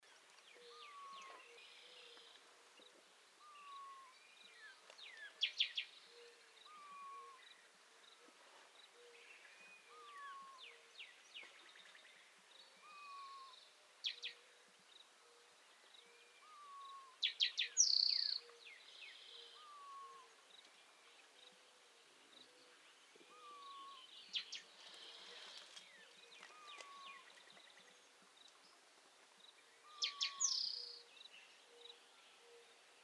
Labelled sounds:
Montezuma Quail (Cyrtonyx montezumae)
- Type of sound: call
- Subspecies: mearnsi
- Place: Portal, Arizona, United States
- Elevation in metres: 1400
- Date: 2015-06-25 05:59
- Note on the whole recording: Individual No 4 recorded today